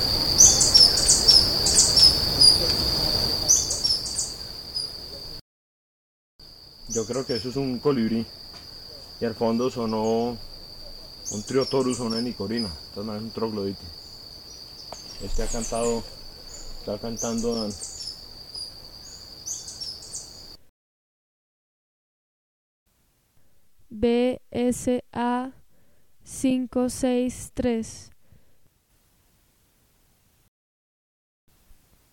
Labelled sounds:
Golden-tailed Sapphire (Chrysuronia oenone)